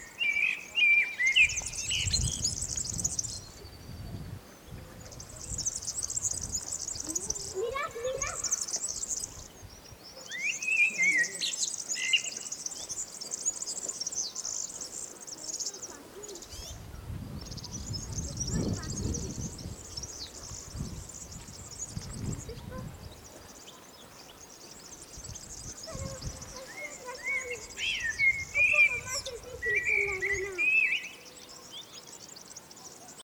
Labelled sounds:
Common Blackbird (Turdus merula)
- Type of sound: song